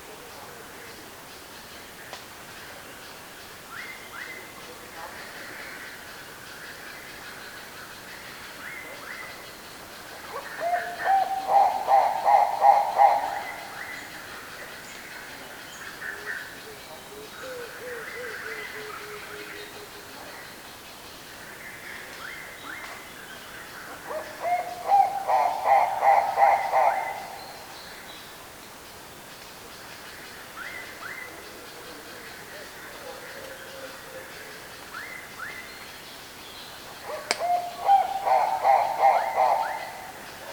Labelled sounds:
Livingstone's Turaco (Tauraco livingstonii)
- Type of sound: song